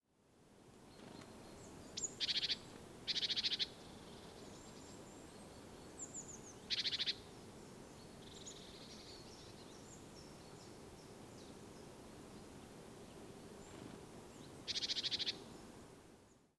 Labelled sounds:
Great Tit (Parus major)
- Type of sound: call
- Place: Gmina Wyry (near Wyry), Powiat mikołowski, Śląskie, Poland
- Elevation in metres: 260
- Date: 2020-09-27 08:12
- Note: Mixed forest, MKE 600, ZOOM H5